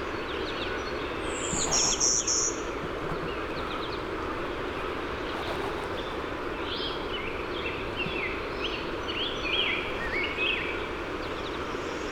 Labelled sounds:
Golden-winged Warbler (Vermivora chrysoptera)
- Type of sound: song